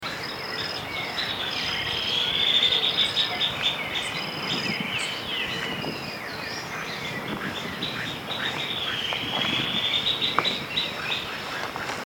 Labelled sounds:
Lesser Woodcreeper (Xiphorhynchus fuscus)
- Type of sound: song
- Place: Pque Urugua-í, Paraje María Soledad, Misiones, Argentina
- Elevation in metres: 310
- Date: 2006-10-27 11:00